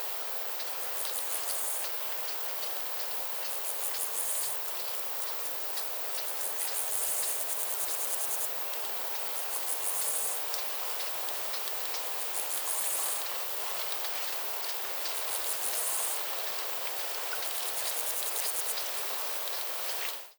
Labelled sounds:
Chorthippus dorsatus
- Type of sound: calling song
- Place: Günzburg, Swabia, Bavaria, Germany
- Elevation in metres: 440
- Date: 2023-08-16 10:00